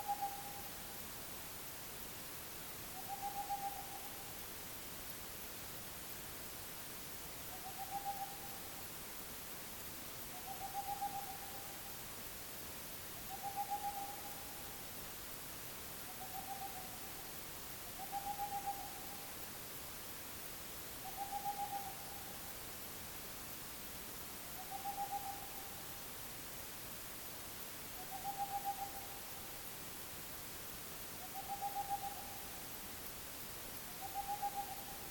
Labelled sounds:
Boreal Owl (Aegolius funereus)
- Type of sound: song